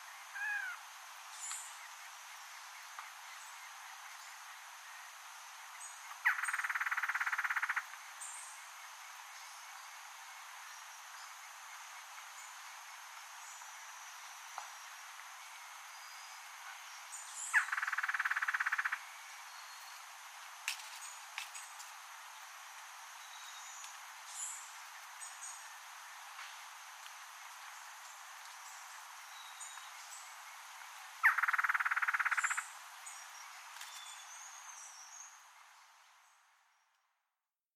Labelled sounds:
Uniform Antshrike (Thamnophilus unicolor)
- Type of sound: alarm call